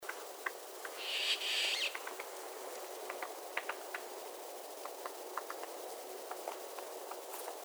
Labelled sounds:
Dwarf Jay (Cyanolyca nanus)
- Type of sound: call
- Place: Cerro San Felipe, Oaxaca, Mexico
- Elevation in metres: 2900
- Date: 2015-01-27 12:00
- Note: Natural vocalization from one of several in mixed-species flock in pine-oak-dougfir forest. An unusual extended vocalization I'd not heard before. The pecking was from a Picoides villosus nearby